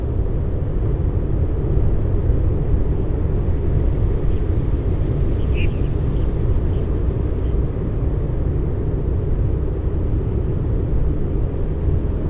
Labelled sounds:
Red-crested Pochard (Netta rufina)
- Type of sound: nocturnal flight call
- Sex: male
- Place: Devesa de L'Albufera, Valencia, Spain
- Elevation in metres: 0
- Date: 2021-11-11 01:30